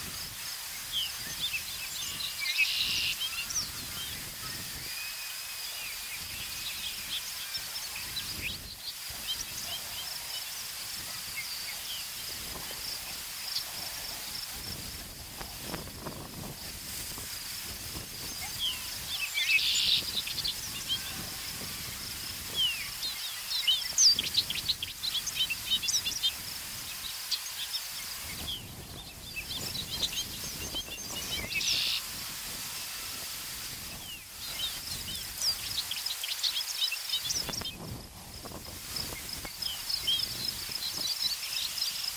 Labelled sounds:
Bobolink (Dolichonyx oryzivorus)
- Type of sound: song